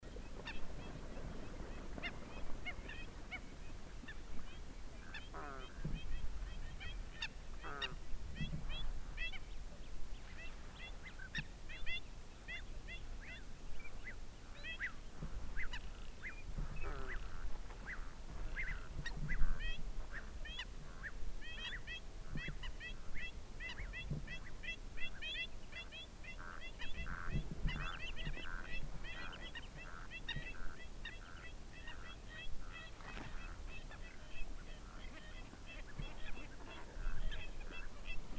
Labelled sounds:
Andean Avocet (Recurvirostra andina)
- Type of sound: alarm call
- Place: A 4 km al SW de Abra Pampa, Jujuy, Argentina
- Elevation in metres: 3500
- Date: 2012-02-13 10:00